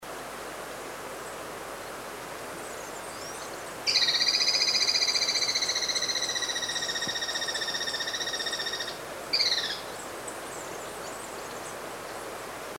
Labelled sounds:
Ash-colored Tapaculo (Myornis senilis)
- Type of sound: song
- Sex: male
- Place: Antioquia: Páramo de Frontino, Colombia
- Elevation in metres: 3150
- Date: 2004-08-14 17:45
- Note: Tape ref. B 243